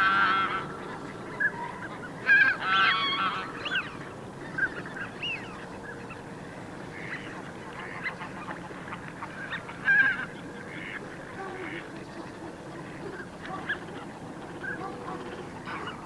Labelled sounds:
Northern Pintail (Anas acuta)